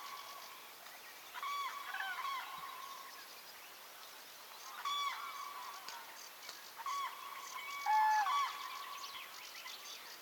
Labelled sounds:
Common Crane (Grus grus)